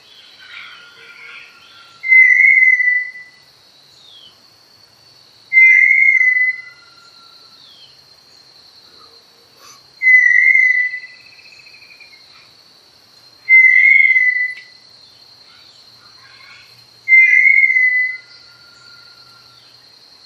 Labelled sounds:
Little Tinamou (Crypturellus soui)
- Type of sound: song
- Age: adult
- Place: Goiânia, Goiás, Fazenda Lageado, Brazil
- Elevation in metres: 900
- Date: 2021-06-11 7:50